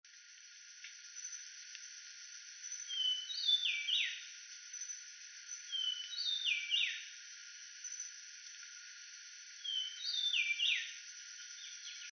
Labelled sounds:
Spot-breasted Wren (Pheugopedius maculipectus)
- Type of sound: song
- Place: Marqués de Comillas, Chiapas, Mexico
- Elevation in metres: 150
- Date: 2016-06-28 11:00
- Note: Bird found in a tropical rainforest fragment in Boca de Chajul. I've already heard that bird previously but I've never identified it